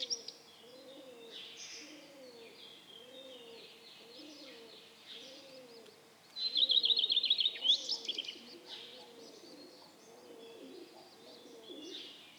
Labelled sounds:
Common Redstart (Phoenicurus phoenicurus)